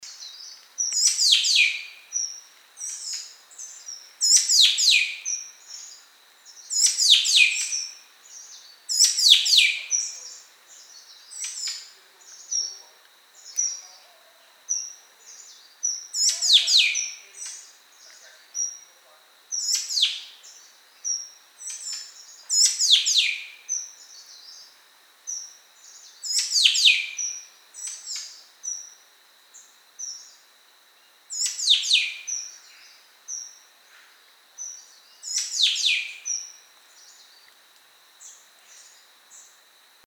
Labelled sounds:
Malia (Malia grata)
- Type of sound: call
- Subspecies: stresemanni
- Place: Wolo, Kolaka Regency, South East Sulawesi, Indonesia
- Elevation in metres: 1890
- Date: 2018-09-17 15:28